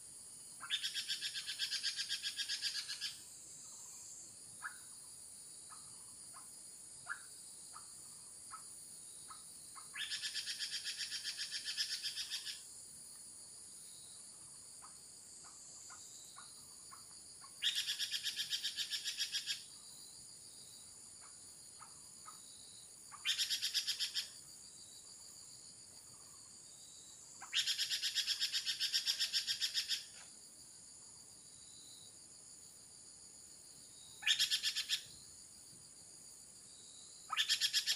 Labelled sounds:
Black-necklaced Scimitar Babbler (Erythrogenys erythrocnemis)